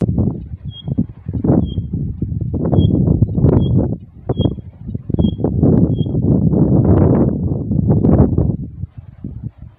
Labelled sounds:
Pygmy Batis (Batis perkeo)
- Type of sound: call
- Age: adult
- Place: Engikaret Lark plains, Arusha, Tanzania
- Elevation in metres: 1400
- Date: 2022-10-05 11:58